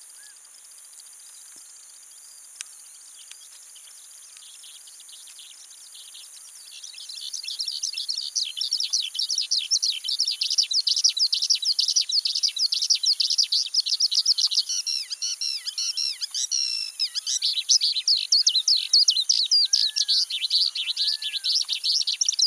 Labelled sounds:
Oriental Skylark (Alauda gulgula)
- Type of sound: song